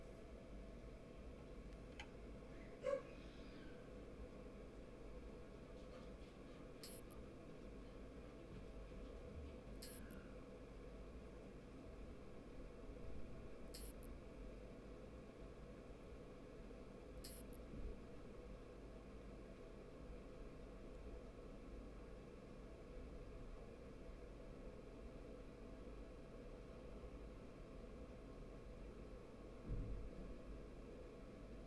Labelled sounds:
More-modest Plump Bush-cricket (Isophya modestior)
- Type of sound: calling song
- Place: Novi Sad - Frushka Gora hills, Serbia
- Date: 2007-06-21 18:30